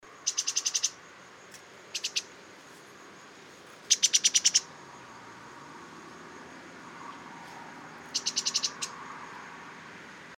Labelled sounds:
Blue Waxbill (Uraeginthus angolensis)
- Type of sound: alarm call
- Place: Kasisi Mission, Lusaka Province, Zambia
- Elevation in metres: 1100
- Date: 2021-12-26